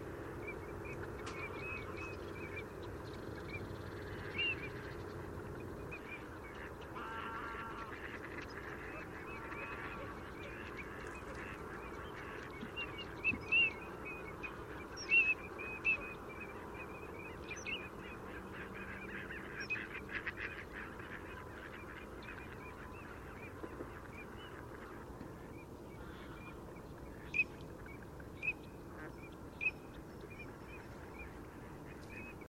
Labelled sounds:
Eurasian Teal (Anas crecca)
- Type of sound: call